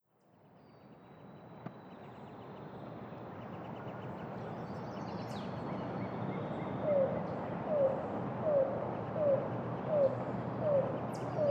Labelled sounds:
Yellow-billed Cuckoo (Coccyzus americanus)
- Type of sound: song
- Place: Lyon's Woods Forest Preserve, Lake County, Illinois, United States
- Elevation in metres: 200
- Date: 2020-07-06 07:00
- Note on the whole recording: Singing at the edge of open oak savannah bordering secondary scrub. Recording cut short with bikers coming by